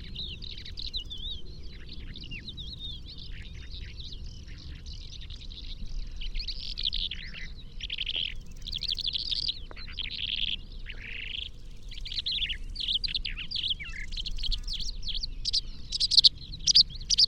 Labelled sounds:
Calandra Lark (Melanocorypha calandra)